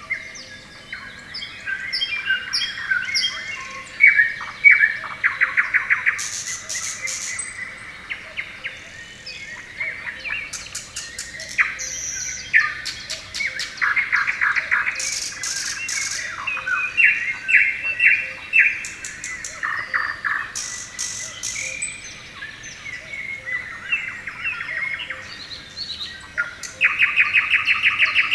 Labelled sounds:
Thrush Nightingale (Luscinia luscinia)
- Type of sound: song